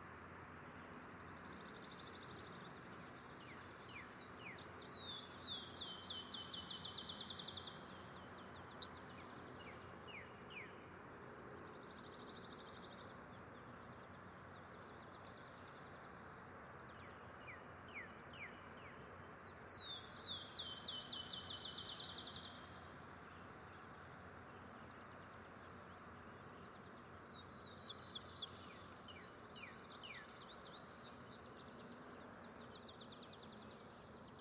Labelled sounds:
Grasshopper Sparrow (Ammodramus savannarum)
- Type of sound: song